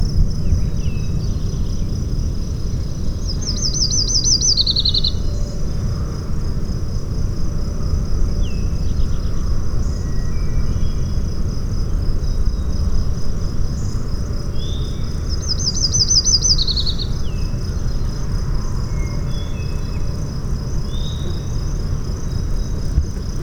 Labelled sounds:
Myrtle Warbler (Setophaga coronata)
- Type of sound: song
- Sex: male
- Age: adult
- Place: Hiawatha National Forest (near Rapid River), Delta County, Michigan, United States
- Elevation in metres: 190
- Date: 2021-06-28 10:00
- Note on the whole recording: Bird was foraging in the tops of tall Northern White Pine trees (30-35 meters tall), singing as it moved from treetop to treetop. Appeared to be alone. Was a male with plumage in good condition